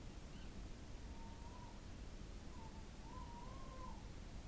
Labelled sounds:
Tawny Owl (Strix aluco)
- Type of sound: song
- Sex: female
- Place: Culemborg, Culemborg, Gelderland, Netherlands
- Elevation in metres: 0
- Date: 2018-10-08 01:00
- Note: Almost sure this is a female song